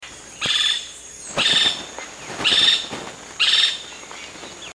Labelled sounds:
Hoffmann's Woodpecker (Melanerpes hoffmannii)
- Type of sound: call
- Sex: male
- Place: Los Chiles, Provincia de Alajuela, Costa Rica
- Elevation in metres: 50
- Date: 2019-07-18 07:00